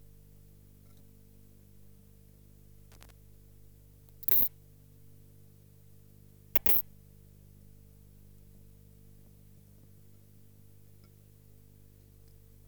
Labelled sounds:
Cyprian Plump Bush-cricket (Isophya mavromoustakisi)
- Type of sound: calling song
- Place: Lemesos, Chandria (33° 0' E, 34° 57' N), coll. K.-G. Heller, location: loc_HEL01001, Cyprus
- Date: 2001-05-15